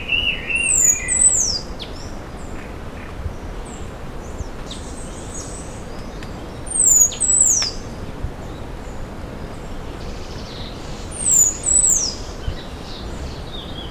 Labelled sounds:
Half-collared Sparrow (Arremon semitorquatus)
- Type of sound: song
- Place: Parque Natural Augusto Rushi, São José dos Campos, SP, Brazil
- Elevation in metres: 750
- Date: 2016-12-27 07:30